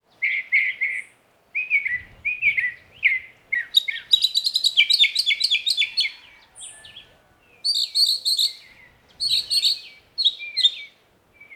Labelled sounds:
Northern Mockingbird (Mimus polyglottos)
- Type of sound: imitation, song, subsong
- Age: adult
- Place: Harbor Island (near Dunmore Town), Harbour Island, Bahamas
- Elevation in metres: 20
- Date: 2018-05-19 07:00
- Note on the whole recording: Rode NT2. Grassy area near water, song variations and imitations